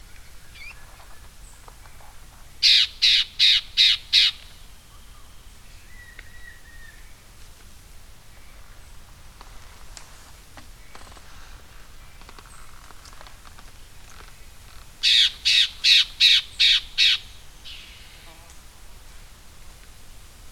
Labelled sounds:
Bertoni's Antbird (Drymophila rubricollis)
- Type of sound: ID certainty 100%. (Archiv. tape 332 side A track 26 seq. B)